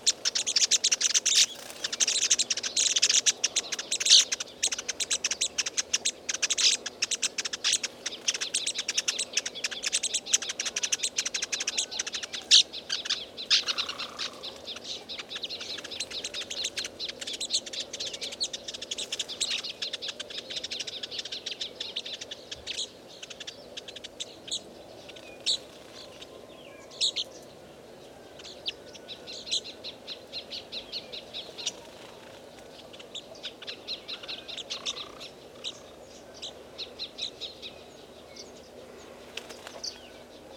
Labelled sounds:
Bronze Mannikin (Spermestes cucullata)
- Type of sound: call